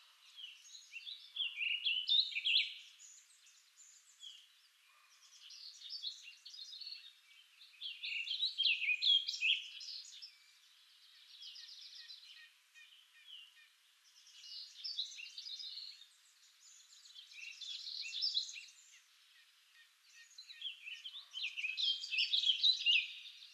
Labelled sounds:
Warbling Vireo (Vireo gilvus)
- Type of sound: song